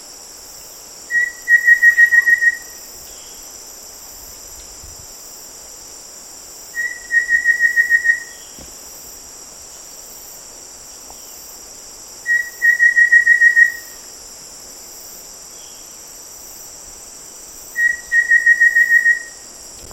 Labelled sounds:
Rufous-fronted Babbler (Cyanoderma rufifrons)
- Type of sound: song
- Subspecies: poliogaster
- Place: Paya Maga, Sarawak, Borneo, Malaysia
- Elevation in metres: 750
- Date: 2015-08-17 10:30